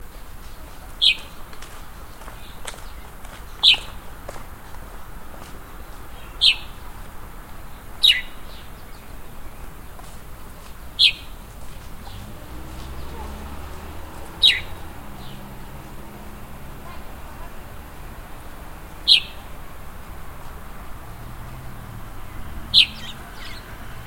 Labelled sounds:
Northern Grey-headed Sparrow (Passer griseus)
- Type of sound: call, song
- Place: Kitwe, Copperbelt, Zambia
- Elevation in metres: 1200
- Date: 2013-10-30 16:00